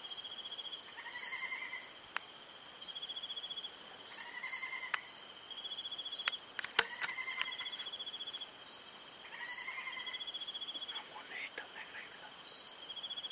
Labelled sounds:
White-crowned Tapaculo (Scytalopus atratus)